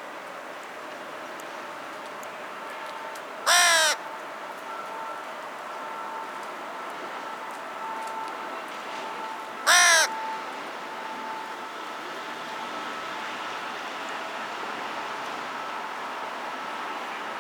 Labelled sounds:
Carrion Crow (Corvus corone)
- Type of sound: begging call